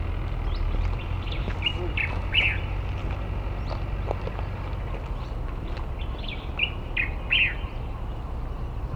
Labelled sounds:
Common Bulbul (Pycnonotus barbatus)
- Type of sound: song
- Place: Inezgane, Inzegane-Ait Melloul, Souss-Massa, Morocco
- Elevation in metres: 0
- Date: 2024-03-03 08:30
- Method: in the hand